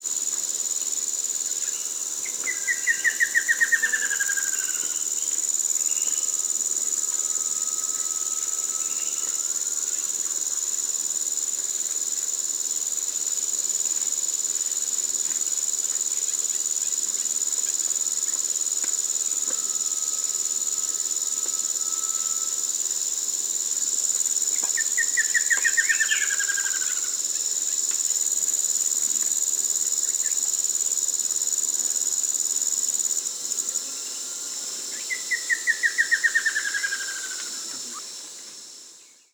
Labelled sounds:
Scarlet-rumped Trogon (Harpactes duvaucelii)
- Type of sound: song
- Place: Borneo Rainforest Lodge, Danum Valley, Sabah, Borneo, Malaysia
- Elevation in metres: 150
- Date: 2013-12-25 09:10